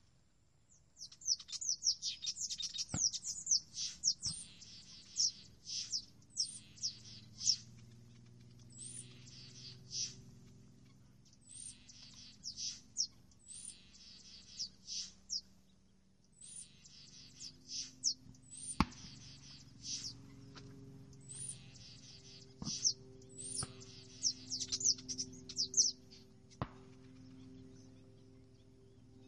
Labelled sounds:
Black-headed Weaver (Ploceus melanocephalus)